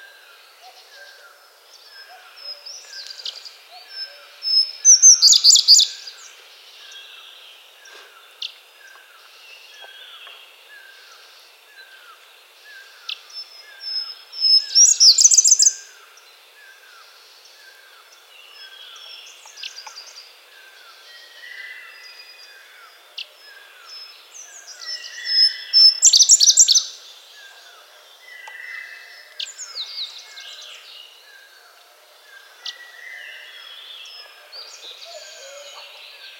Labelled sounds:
Indian Blue Robin (Larvivora brunnea)